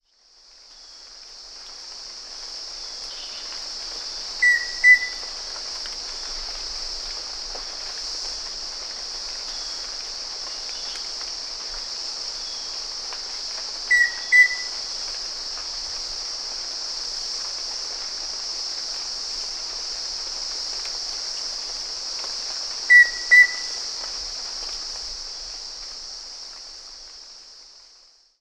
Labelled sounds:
Rufous-breasted Antthrush (Formicarius rufipectus)
- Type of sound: song
- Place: Montezuma Peak Road, Pueblo Rico, Risaralda, W Andes - Tatama National Park, Colombia
- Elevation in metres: 1550